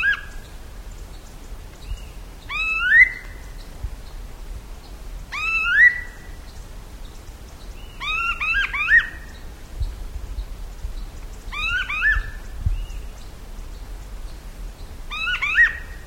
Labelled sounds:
Rufous-bellied Thrush (Turdus rufiventris)
- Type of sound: call